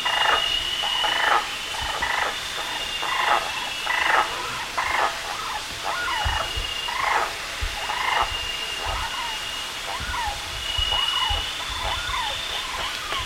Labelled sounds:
Band-tailed Guan (Penelope argyrotis)
- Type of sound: song